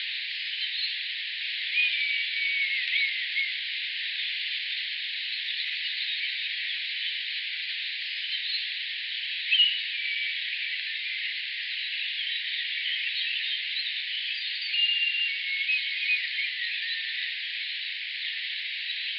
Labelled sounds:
Red Kite (Milvus milvus)
- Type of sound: flight call
- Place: Pyrénées National Park (near Izeste), Pyrénées-Atlantiques, Aquitaine, France
- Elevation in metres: 700
- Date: 2015-03-31 17:00